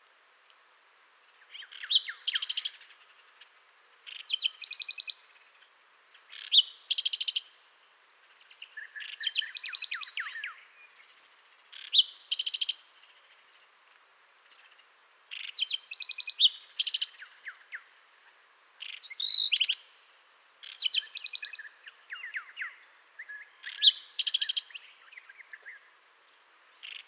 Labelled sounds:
Black-throated Sparrow (Amphispiza bilineata)
- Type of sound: song